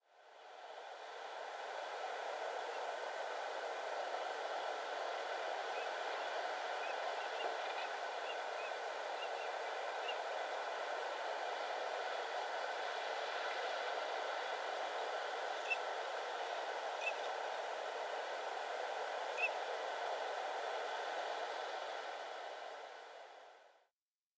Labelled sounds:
Eurasian Teal (Anas crecca)
- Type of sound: nocturnal flight call
- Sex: male
- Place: Landsort, Nynäshamn Municipality, Stockholms län, Sweden
- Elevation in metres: 10
- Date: 2021-05-05 21:30